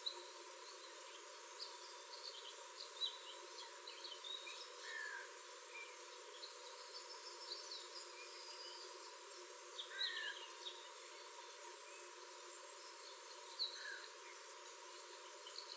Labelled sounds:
Eurasian Blackcap (Sylvia atricapilla)
- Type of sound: song